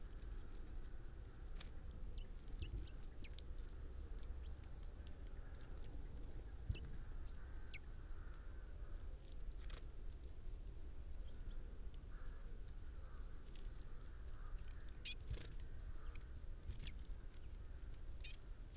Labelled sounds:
Eurasian Blue Tit (Cyanistes caeruleus)
- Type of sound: call, wing beats
- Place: Ryedale District (near West Lutton), North Yorkshire, England, United Kingdom
- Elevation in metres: 100
- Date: 2017-01-29 09:10